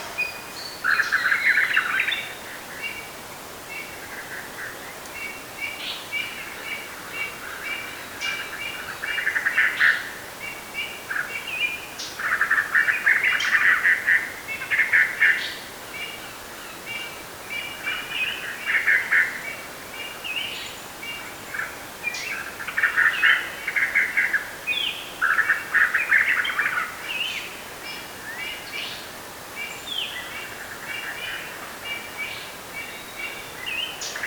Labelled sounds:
Tanzanian Illadopsis (Illadopsis distans)
- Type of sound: call